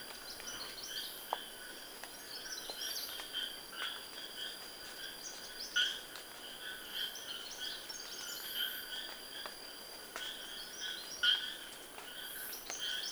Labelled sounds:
Island Leaf Warbler (Phylloscopus poliocephalus)
- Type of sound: song